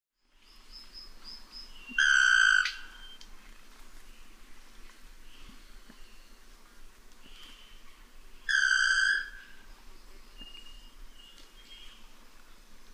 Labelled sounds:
Northern Bentbill (Oncostoma cinereigulare)
- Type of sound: call
- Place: PN Tikal, Petén, Guatemala
- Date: 2024-02-19 16:00